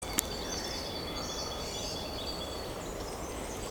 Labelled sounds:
Great Tit (Parus major)
- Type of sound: song
- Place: Fano, Provincia di Pesaro e Urbino, Marche, Italy
- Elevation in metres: 20
- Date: 2017-04-01 13:30
- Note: in a little wood near a little lake